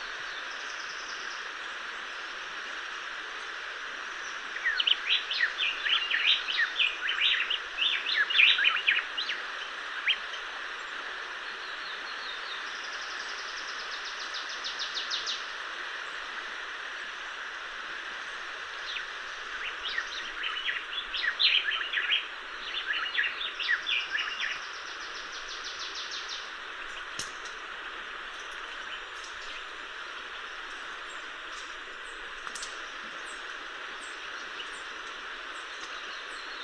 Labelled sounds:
Buff-breasted Wren (Cantorchilus leucotis)
- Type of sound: song